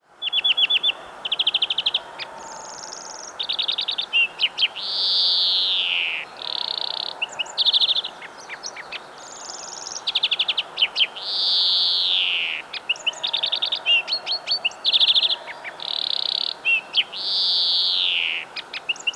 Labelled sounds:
European Greenfinch (Chloris chloris)
- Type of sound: imitation, song, mimicry/imitation
- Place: Kirkonkylä, Vaala, Kainuu, Finland
- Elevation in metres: 130
- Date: 2022-05-27 07:10
- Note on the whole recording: A talented invidual, mimicking Loxia curvirostra, Bombycilla garrulus, Fringilla coelebs, Passer domesticus, Dendrocopos major, Pyrrhula pyrrhula and Motacilla flava